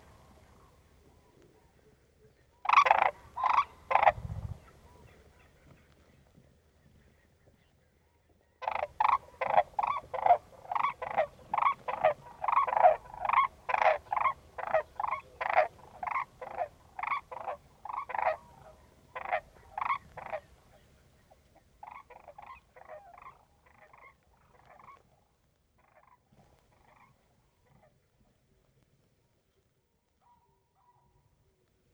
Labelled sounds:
White-naped Crane (Antigone vipio)
- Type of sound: flight call